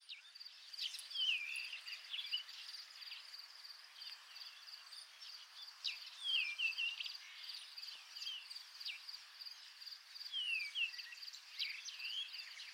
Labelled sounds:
Black Scrub Robin (Cercotrichas podobe)
- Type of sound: song
- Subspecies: podobe
- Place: Popenguine, Thiès, Senegal
- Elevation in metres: 10
- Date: 2015-09-13 12:30